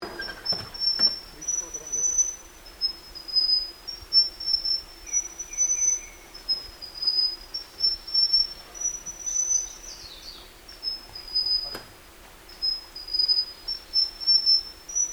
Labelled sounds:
Spotted Elachura (Elachura formosa)
- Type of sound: song
- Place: Bompu, Arunachal Pradesh, India
- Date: 2009-02-18
- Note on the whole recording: Singing from dense bamboo at Bompu Camp, Eagle Nest